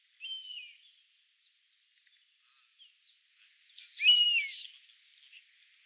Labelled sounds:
European Honey Buzzard (Pernis apivorus)
- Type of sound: call, flight call
- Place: Les Peupliers (near Ville-d'Avray), Hauts-de-Seine, Île-de-France, France
- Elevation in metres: 150
- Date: 2021-05-04 18:30